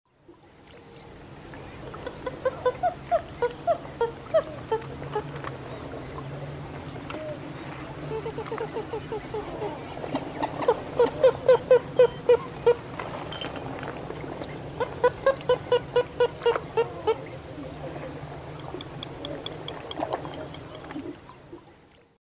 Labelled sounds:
Purple Gallinule (Porphyrio martinica)
- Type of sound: song
- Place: Manabí: La Segua marsh (Chone lakes), Ecuador
- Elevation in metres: 20